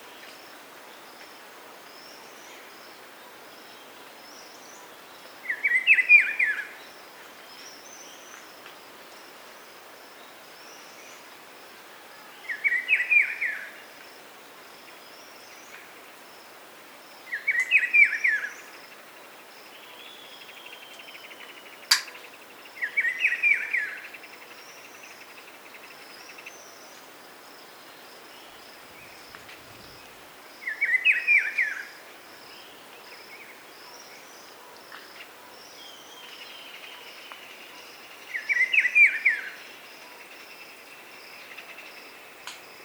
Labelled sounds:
Rufous-browed Peppershrike (Cyclarhis gujanensis)
- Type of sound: song